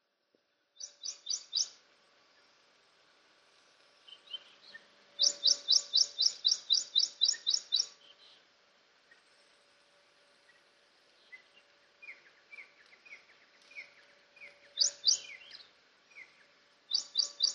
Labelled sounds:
Ashy Prinia (Prinia socialis)
- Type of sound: call, song
- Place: BTPS-Deepnagar-GANESH TEMPLE AREA:, India
- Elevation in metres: 209
- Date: 2016-08-25